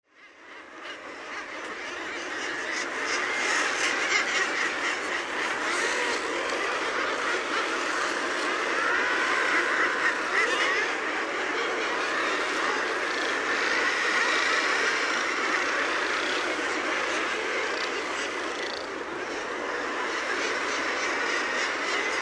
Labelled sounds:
Common Murre (Uria aalge)
- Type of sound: call
- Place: Gotland Municipality, Gotland, Sweden
- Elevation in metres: 0
- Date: 2018-06-17 06:00
- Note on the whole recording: Adults calling from a colony. Razorbills can be heard at eg. 00:13-00:19